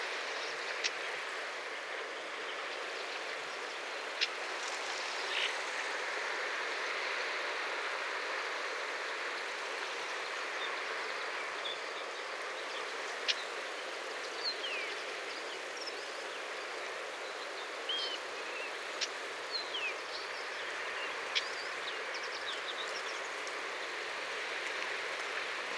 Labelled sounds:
Eurasian Reed Warbler (Acrocephalus scirpaceus)
- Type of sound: call, trrt
- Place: Île-de-Sein, Finistère, Bretagne, France
- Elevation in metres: 0
- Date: 2020-08-31 07:00